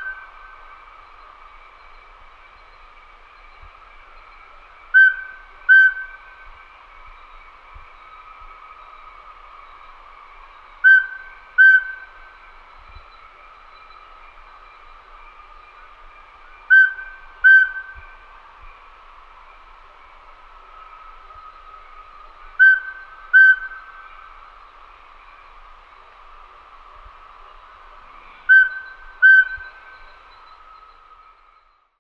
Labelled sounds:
Mountain Scops Owl (Otus spilocephalus)
- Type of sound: song